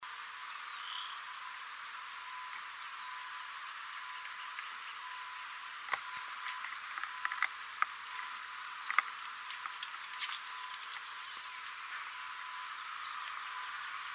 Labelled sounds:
Blue-grey Gnatcatcher (Polioptila caerulea)
- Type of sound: call
- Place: Cranberry Lake Park, Oakland County, Michigan, United States
- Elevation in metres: 300
- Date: 2016-04-18 17:30